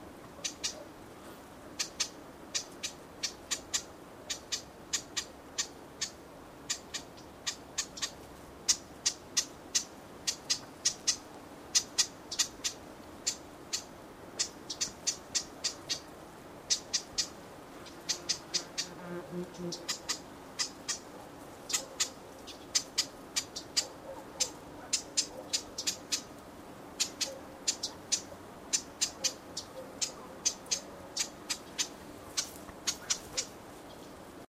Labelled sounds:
Marsh Wren (Cistothorus palustris)
- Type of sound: call